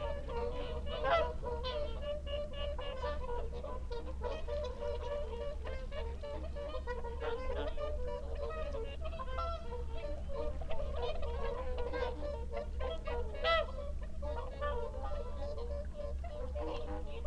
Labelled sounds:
Whooper Swan (Cygnus cygnus)